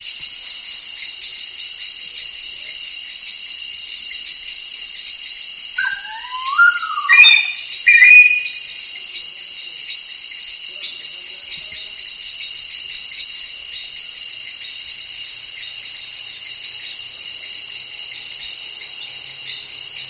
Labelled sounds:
Dusky Megapode (Megapodius freycinet)
- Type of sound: song
- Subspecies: quoyii
- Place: Weda, Central Halmahera, North Maluku, Indonesia
- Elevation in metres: 200
- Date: 2013-09-17 18:30